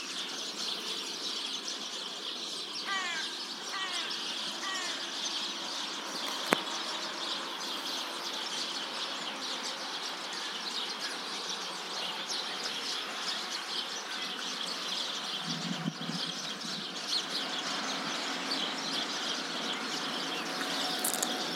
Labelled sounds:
House Sparrow (Passer domesticus)